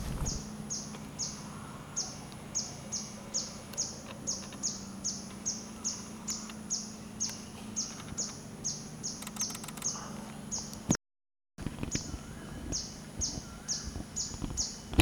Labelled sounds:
Grey-headed Canary-flycatcher (Culicicapa ceylonensis)
- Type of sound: call
- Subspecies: calochrysea
- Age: adult
- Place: Sai Yok, Sai Yok District, Kanchanaburi, Thailand
- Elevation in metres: 90
- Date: 2022-02-05 18:00